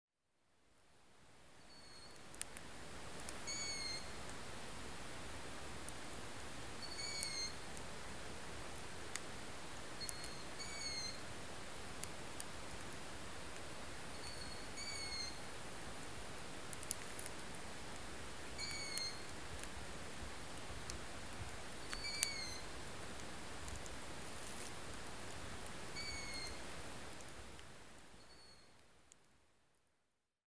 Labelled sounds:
Long-eared Owl (Asio otus)
- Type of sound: begging call
- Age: juvenile
- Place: Lanuéjols, Gard, Occitanie, France
- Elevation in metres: 1000
- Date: 2017-05-27 22:00